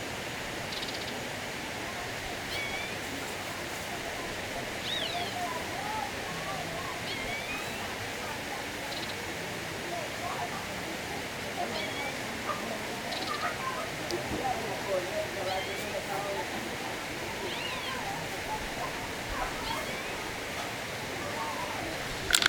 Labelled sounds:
Orange-crowned Oriole (Icterus auricapillus)
- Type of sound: call